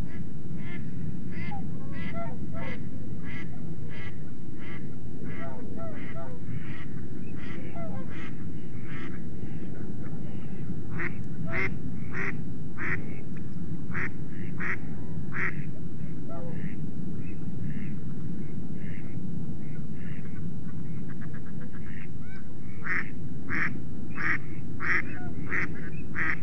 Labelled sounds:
Mallard (Anas platyrhynchos)
- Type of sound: call